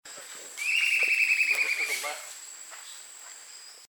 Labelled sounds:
Red-billed Scythebill (Campylorhamphus trochilirostris)
- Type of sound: song
- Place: RPPN Estação Veracel, Porto Seguro, Bahia, Brazil
- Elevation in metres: 90
- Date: 2013-01-29 17:00
- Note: Response to playback from a bird perched about 8-9m up in subcanopy of white sand forest